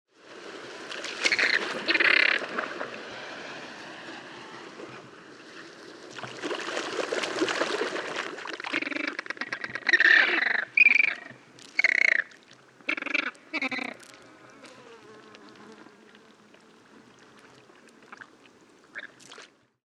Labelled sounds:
James's Flamingo (Phoenicoparrus jamesi)
- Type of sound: call
- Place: Laguna near Lagunillas, Jujuy, Argentina
- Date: 2013-10-18 10:00
- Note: Calls when a groups lands next to standing birds